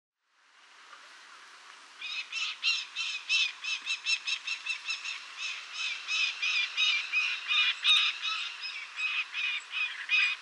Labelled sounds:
Lanner Falcon (Falco biarmicus)
- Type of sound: call
- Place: Hills south of Sinda, Eastern province, Zambia
- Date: 2017-12-07 09:30
- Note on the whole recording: Calls of four birds chasing one another and flying around a forested hill. Presumably two adults and two juveniles